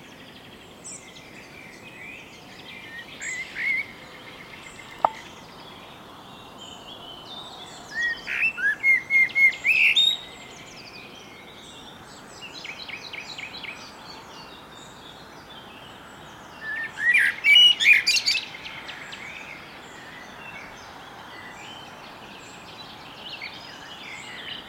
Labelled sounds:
Common Blackbird (Turdus merula)
- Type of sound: song